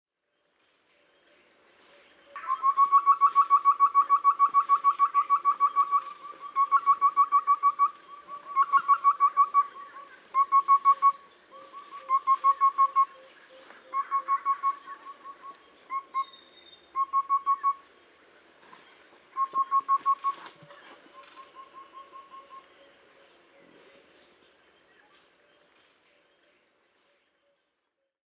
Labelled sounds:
White-spotted Flufftail (Sarothrura pulchra)
- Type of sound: song
- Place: Kakum NP, Ghana
- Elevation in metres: 140
- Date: 2017-11-05 09:35